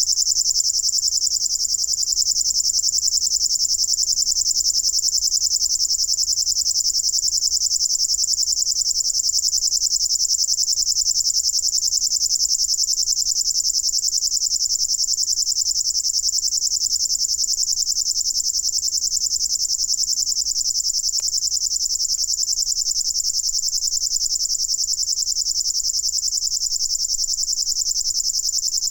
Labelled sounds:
River Warbler (Locustella fluviatilis)
- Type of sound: song